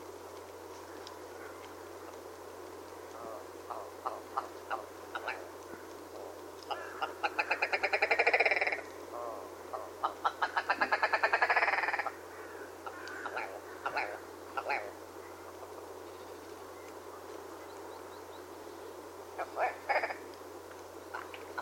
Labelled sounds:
Willow Ptarmigan (Lagopus lagopus)
- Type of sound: call
- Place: TISNES, TROMSOE, Norway
- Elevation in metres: 6
- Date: 2014-03-02 07:00
- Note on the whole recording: 5-6 birds fighting and displaying on frozen snow surface, -2C and clear skies. Reindeer and Elk walking and browsing in between the birds, hoofs crunchin snow could be heard on the recordings this morning